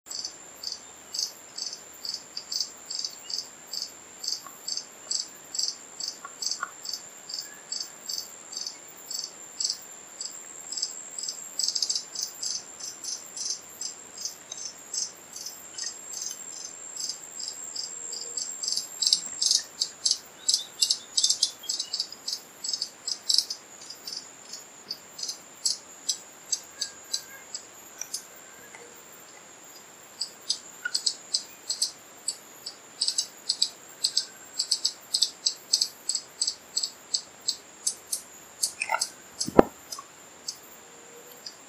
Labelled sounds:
Horned Sungem (Heliactin bilophus)
- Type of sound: song
- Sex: male
- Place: Santa Rita do Novo Destino, Goiás, Chácara Jayrson, Brazil
- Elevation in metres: 500
- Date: 2018-01-26 14:52